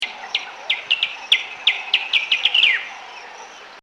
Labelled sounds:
Moustached Grass Warbler (Melocichla mentalis)
- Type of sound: song
- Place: Akagera Lodge, Rwanda
- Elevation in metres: 1606
- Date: 2010-05-01 06:52